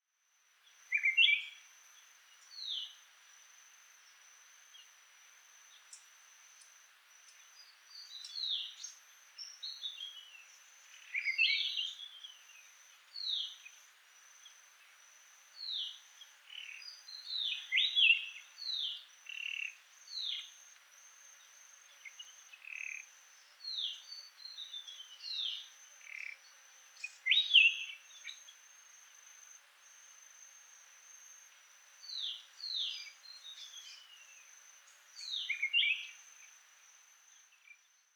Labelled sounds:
Black-crested Bulbul (Rubigula flaviventris)
- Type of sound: song
- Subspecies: aurata
- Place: Nam Mang 3 track, Phou Khao Khouay NP, Vientiane Province, Laos
- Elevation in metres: 600
- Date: 2021-08-02 08:00